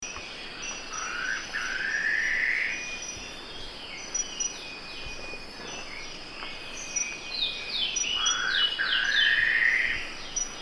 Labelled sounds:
Black-faced Pitta (Pitta anerythra)
- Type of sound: song
- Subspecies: anerythra
- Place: Isabel Island - 500m sw of Tiratonga village, Solomon Islands
- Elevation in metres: 550
- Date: 2015-09-22 06:07